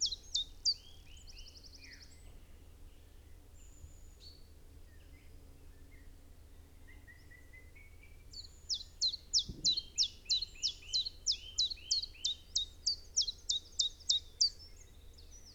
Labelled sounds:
Common Chiffchaff (Phylloscopus collybita)
- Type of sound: song